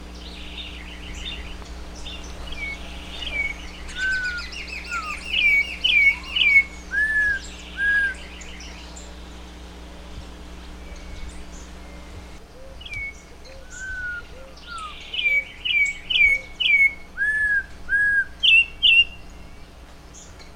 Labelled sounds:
Campo Troupial (Icterus jamacaii)
- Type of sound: song
- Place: Domingos Martins, Espírito Santo, Brazil
- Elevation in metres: 700
- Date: 2017-09-07 09:30